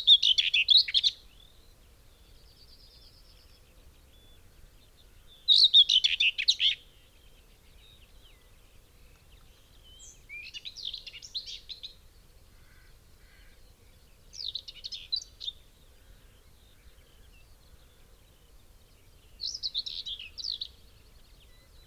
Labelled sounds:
Common Whitethroat (Curruca communis)